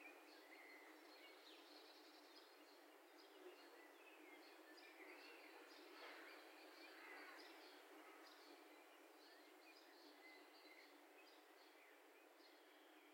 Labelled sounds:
House Sparrow (Passer domesticus)